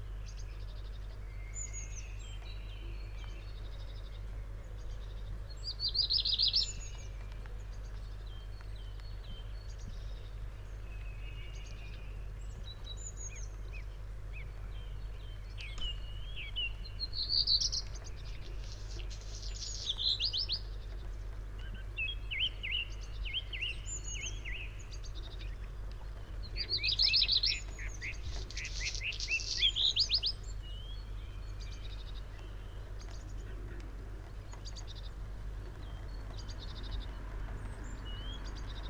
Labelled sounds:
Black Redstart (Phoenicurus ochruros)
- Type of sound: song